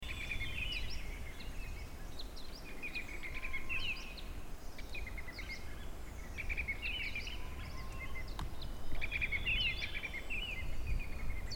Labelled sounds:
Collared Grosbeak (Mycerobas affinis)
- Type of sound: call
- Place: Bhulkan, Chamoli, Uttarakhand, India
- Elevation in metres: 2900
- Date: 2015-04-12 08:00